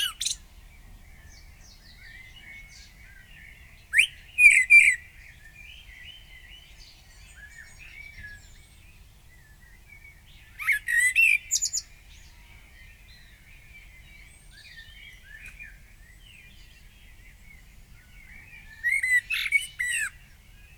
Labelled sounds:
Common Blackbird (Turdus merula)
- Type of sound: song